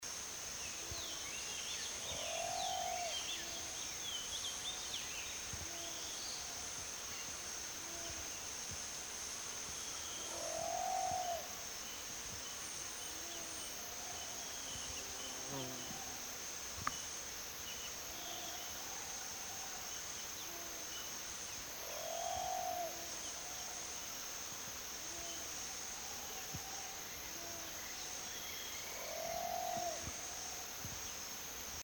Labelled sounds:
Short-billed Pigeon (Patagioenas nigrirostris)
- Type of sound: call
- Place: Rio Bravo Research Area, Orange Walk Dist., Belize
- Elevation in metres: 100
- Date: 1994-02-24
- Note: Natural call